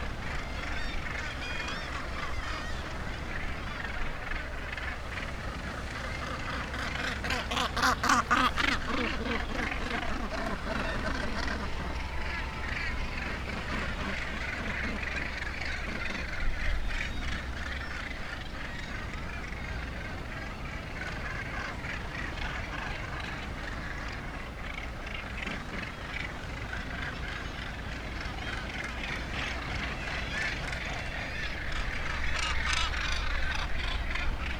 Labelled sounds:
Northern Gannet (Morus bassanus)